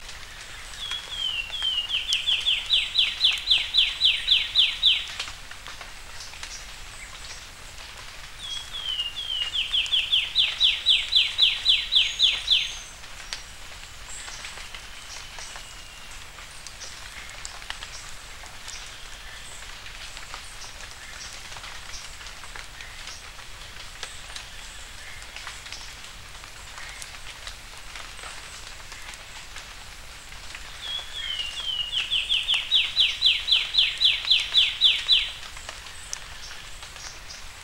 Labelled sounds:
Riverbank Warbler (Myiothlypis rivularis)
- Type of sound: song
- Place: Ubatuba - Folha Seca road, Sao Paulo, Brazil
- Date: 2004-07-23 06:30
- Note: ID certainty 100%. (Archiv. tape 322 side B track 30 seq. A)